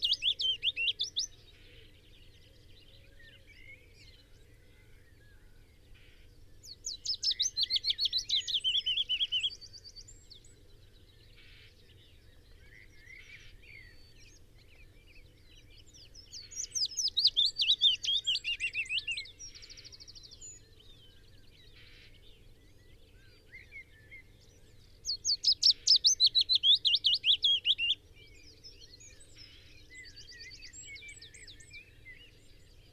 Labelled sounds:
Willow Warbler (Phylloscopus trochilus)
- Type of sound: song